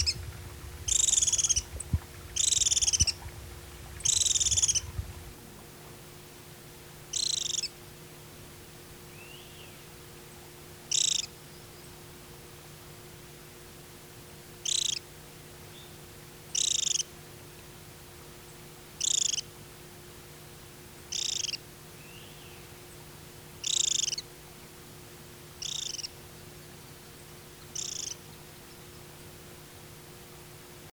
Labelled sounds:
Maquis Canastero (Asthenes heterura)
- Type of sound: call